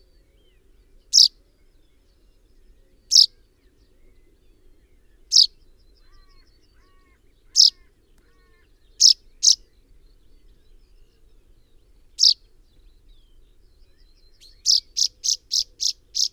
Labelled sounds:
Common Chaffinch (Fringilla coelebs)